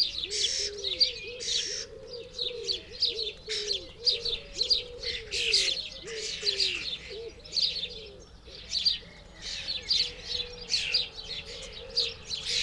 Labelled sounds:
Common Starling (Sturnus vulgaris)